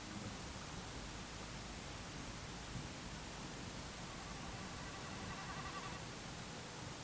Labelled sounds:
Common Snipe (Gallinago gallinago)
- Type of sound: drumming
- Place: Great Britain (near Dunfermline), Fife, Scotland, United Kingdom
- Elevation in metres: 80
- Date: 2020-06-15 23:54